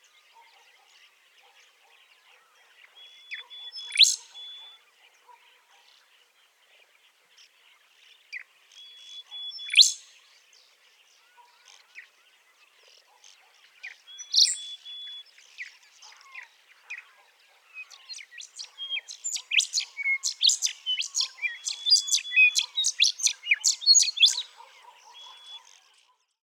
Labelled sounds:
Rufous Songlark (Cincloramphus mathewsi)